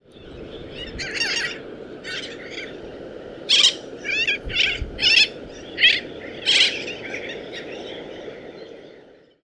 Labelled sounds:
Sooty Tern (Onychoprion fuscatus)
- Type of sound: flight call
- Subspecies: oahuensis
- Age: adult
- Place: Hikueru, Îles Tuamotu, Îles Tuamotu-Gambier, France
- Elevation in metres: -150
- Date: 2021-01-25 16:00